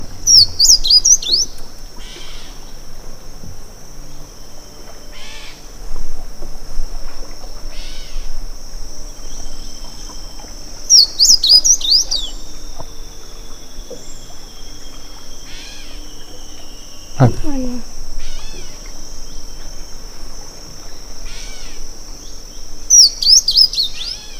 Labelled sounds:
Cabanis's Seedeater (Amaurospiza concolor)
- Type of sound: song
- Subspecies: concolor
- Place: Rio Tzendales, Mexico
- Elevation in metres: 130
- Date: 2010-03-28 08:00